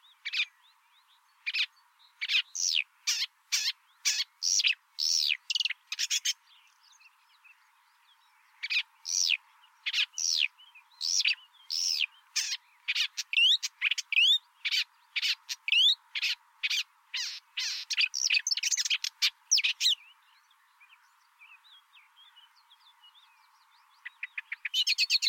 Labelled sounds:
Marsh Warbler (Acrocephalus palustris)
- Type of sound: song